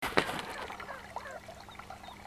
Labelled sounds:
Little Crake (Zapornia parva)
- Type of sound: call
- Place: Novoselovo, Kilemarskiy Rayon, Mari El Republic, Russian Federation
- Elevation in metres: 80
- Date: 2018-05-05 07:00